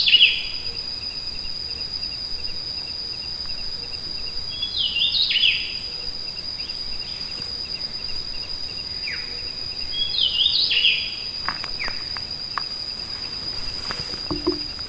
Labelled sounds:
Speckle-breasted Wren (Pheugopedius sclateri)
- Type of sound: song
- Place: Guaduas, Cundinamarca, Colombia
- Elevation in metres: 1400
- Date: 2017-02-13 07:30
- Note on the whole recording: Same pair and song as XC365945, but longer. The cut is very long and It was cut in two parts, this is the second part